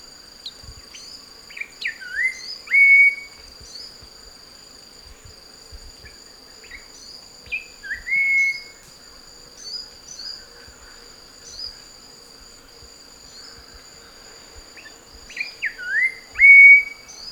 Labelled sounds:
Tanzanian Illadopsis (Illadopsis distans)
- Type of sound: song